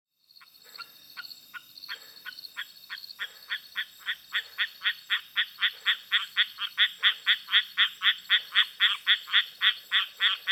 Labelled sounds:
Rocket Frog (Litoria nasuta)
- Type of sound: advertisement call
- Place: Mona Mona, Mareeba Shire, Queensland, Australia
- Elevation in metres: 440
- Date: 2022-02-09 21:00